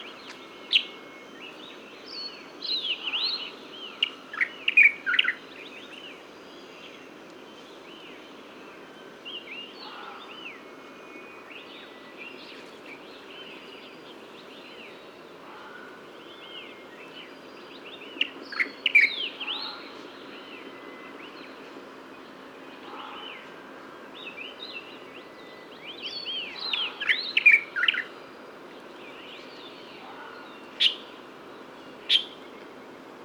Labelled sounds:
Light-vented Bulbul (Pycnonotus sinensis)
- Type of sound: song
- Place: Wuling, Taiwan
- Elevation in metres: 1900
- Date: 2020-06-21 08:30